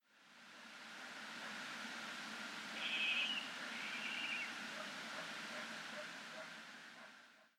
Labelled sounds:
Water Rail (Rallus aquaticus)
- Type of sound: flight call
- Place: Tychy Hetmańska (near Tychy), Tychy, śląskie, Poland
- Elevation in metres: 260
- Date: 2019-05-27 02:05